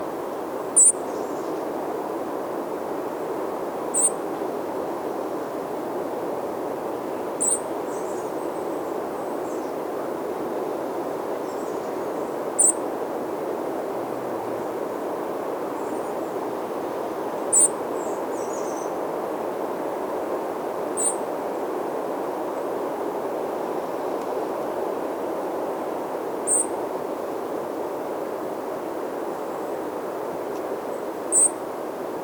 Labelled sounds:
Sooty Fox Sparrow (Passerella unalaschcensis)
- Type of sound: call
- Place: Buckhorn Campground, San Gabriel Mountains, Los Angeles County, California, United States
- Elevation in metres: 2000
- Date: 2014-03-15 10:21
- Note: Soft calls by a Sooty Fox Sparrow. Habitat: ceanothus low to the ground in a forest with Jeffrey pine, white fir, incense cedar, sugar pine, and white alder. Modifications to the file: cropped at both ends Background: noise from wind up the slope and a possible brown creeper. Equipment: Olympus LS-10S, Telinga 22 inch paraboloid, and Sennheiser ME62 microphone. Photos of the bird